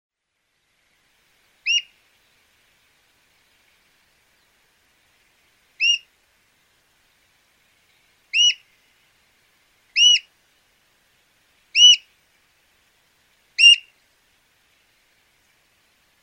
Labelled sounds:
Blackish Oystercatcher (Haematopus ater)
- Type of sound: call, song
- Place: Desembocadura rio Pipo y Canal de Beagle_Ushuaia_Tierra del Fuego, Argentina
- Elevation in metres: 0